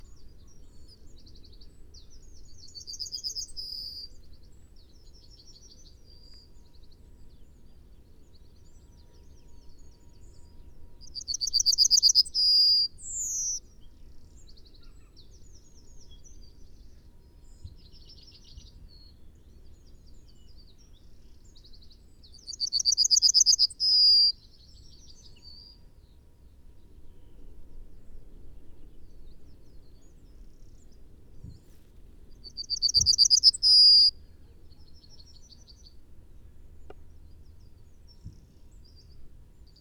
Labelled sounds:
Yellowhammer (Emberiza citrinella)
- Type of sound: song
- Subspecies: citrinella
- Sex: male
- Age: adult
- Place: Ryedale District, (near Helperthorpe), North Yorkshire, England, United Kingdom
- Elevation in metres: 80
- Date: 2021-03-14 08:32